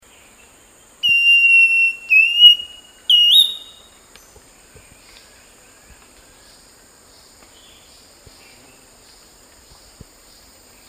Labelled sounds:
Brown-winged Schiffornis (Schiffornis turdina)
- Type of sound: song
- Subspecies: amazonum
- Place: Junglaven Lodge, Amazonas, Venezuela
- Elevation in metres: 120
- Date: 2009-03-09